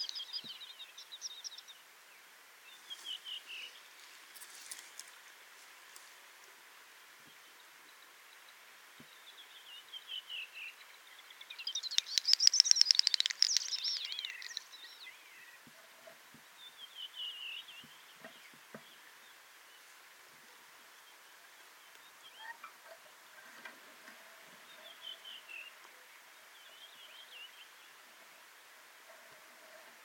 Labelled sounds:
Great Snipe (Gallinago media)
- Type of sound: song